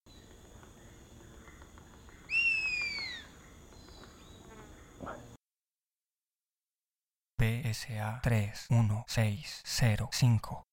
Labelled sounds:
Grey-lined Hawk (Buteo nitidus)
- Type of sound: call
- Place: Colombia Montaña de los Navas, Tolú, Sucre, Colombia
- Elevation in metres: 40